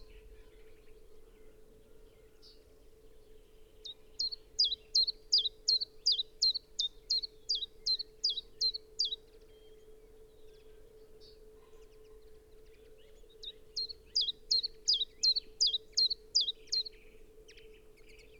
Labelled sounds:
Common Chiffchaff (Phylloscopus collybita)
- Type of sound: song